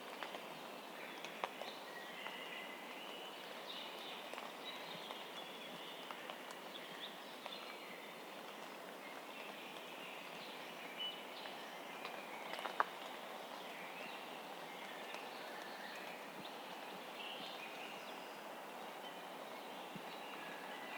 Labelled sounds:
Tawny Owl (Strix aluco)
- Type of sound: song